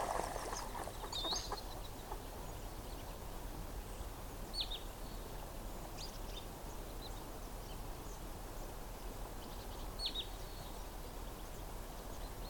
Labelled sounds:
Wood Sandpiper (Tringa glareola)